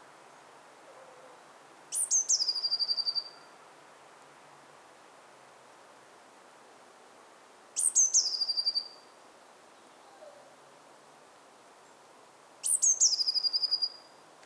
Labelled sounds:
Eurasian Blue Tit (Cyanistes caeruleus)